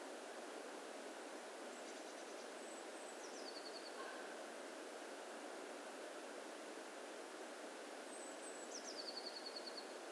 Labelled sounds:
Eurasian Blue Tit (Cyanistes caeruleus)
- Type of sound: song